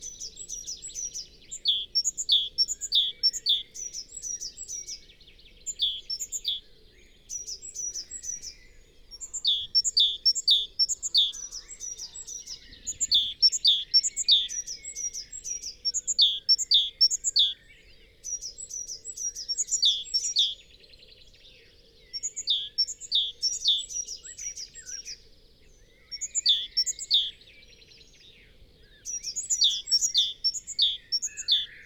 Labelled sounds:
Great Tit (Parus major)
- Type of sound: song
- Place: Ryedale District (near Helperthorpe), North Yorkshire, England, United Kingdom
- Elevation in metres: 80
- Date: 2015-05-09 05:04